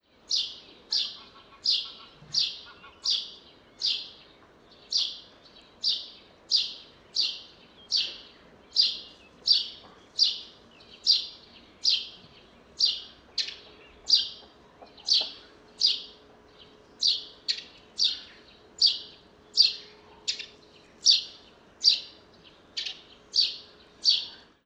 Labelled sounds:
Eurasian Tree Sparrow (Passer montanus)
- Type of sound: call
- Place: Umeå stad, Västerbottens län, Sweden
- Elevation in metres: 10
- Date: 2021-04-20 10:00